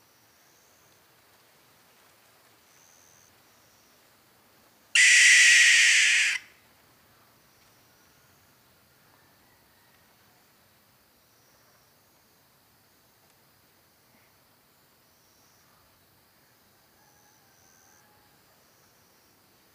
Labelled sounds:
American Barn Owl (Tyto furcata)
- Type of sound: alarm call